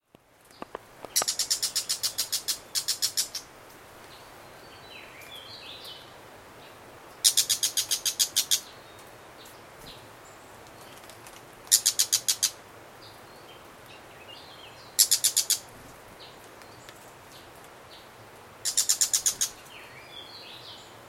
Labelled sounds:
Mountain Shrike (Lanius validirostris)
- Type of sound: alarm call, call
- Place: Pula Trail, Banaue, Philippines
- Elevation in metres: 1600
- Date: 2016-05-05 06:07
- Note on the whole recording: Adult calling (near a juvenile, presumably fledgeling due to its nearly full-grown tail feathers, that stopped calling just before this rec.)